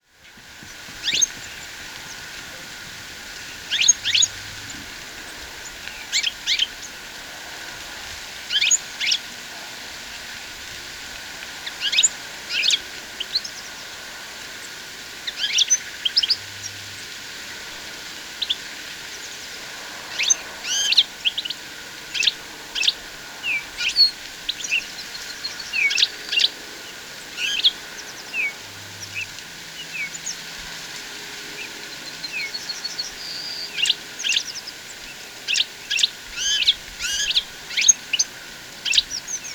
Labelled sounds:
European Goldfinch (Carduelis carduelis)
- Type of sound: call, subsong
- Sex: male
- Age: adult
- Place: Viborg, Viborg Municipality, Central Denmark Region, Denmark
- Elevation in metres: 40
- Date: 2023-03-05 15:53